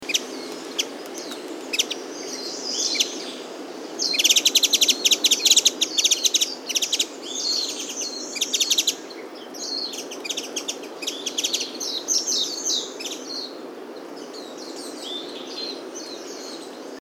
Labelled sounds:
Warbling White-eye (Zosterops japonicus)
- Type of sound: call
- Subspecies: stejnegeri
- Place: Miyake-jima, lakeside (2), Japan
- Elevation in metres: 60
- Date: 2013-06-19 08:27